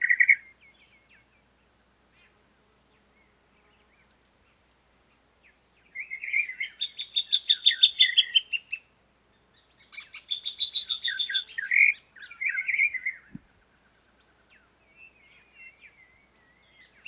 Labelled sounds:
Plain Thornbird (Phacellodomus inornatus)
- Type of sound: song